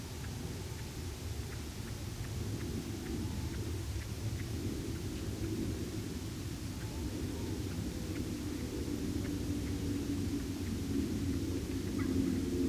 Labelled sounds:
European Nightjar (Caprimulgus europaeus)
- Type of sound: call
- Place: Saint-Georges-lès-Baillargeaux, Vienne, Nouvelle-Aquitaine, France
- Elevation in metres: 140
- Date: 2019-08-25 05:30